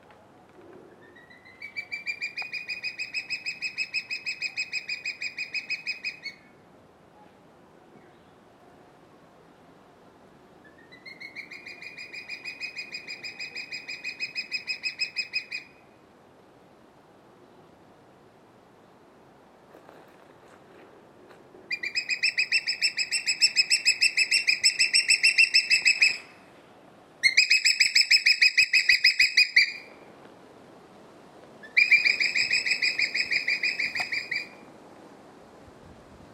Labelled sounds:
Crowned Eagle (Stephanoaetus coronatus)
- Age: juvenile
- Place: Port Alfred, Western District, Eastern Cape, South Africa
- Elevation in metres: 240
- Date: 2018-07-06 11:30
- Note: An immature bird seen and heard calling twice in front of me and then calling 3 times while flying low overhead and perching in a tree behind me. It was in a wooded valley with a dried up stream in mid winter